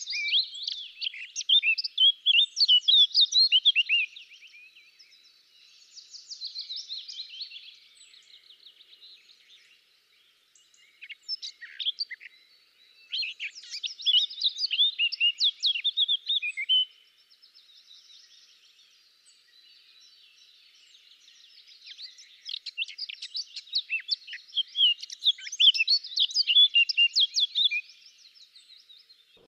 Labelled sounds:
Eurasian Blackcap (Sylvia atricapilla)
- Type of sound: song